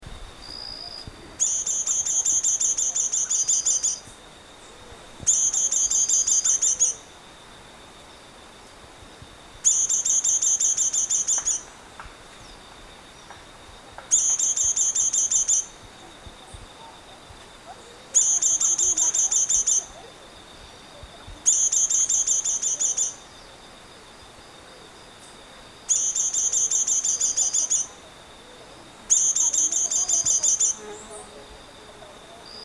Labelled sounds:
White-throated Hummingbird (Leucochloris albicollis)
- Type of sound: song
- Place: Caraça Sanctuary Private Reserve, Catas Altas, Minas Gerais, Brazil
- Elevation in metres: 1300
- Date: 2015-08-09 16:30